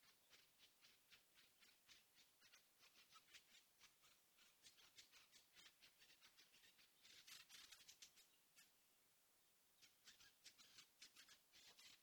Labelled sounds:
Eurasian Reed Warbler (Acrocephalus scirpaceus)
- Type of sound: song